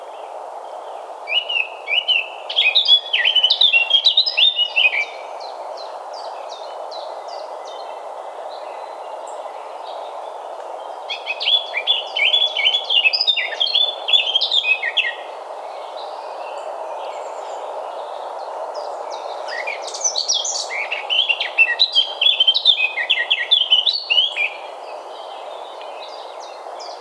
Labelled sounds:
Eurasian Blackcap (Sylvia atricapilla)
- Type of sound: song
- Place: Augsburg, Stadtwald, near Lech km: 49, 6, Germany
- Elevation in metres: 500
- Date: 2014-07-01 07:30
- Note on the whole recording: in mixed forest - same bird as XC184686, XC184683